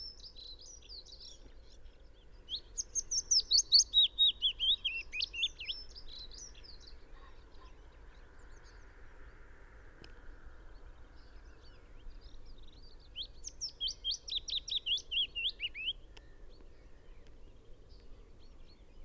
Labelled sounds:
Willow Warbler (Phylloscopus trochilus)
- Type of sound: song
- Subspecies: trochilus
- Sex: male
- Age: adult
- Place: Ryedale District, (near Weaverthorpe), North Yorkshire, England, United Kingdom
- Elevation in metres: 100
- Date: 2020-04-17 07:32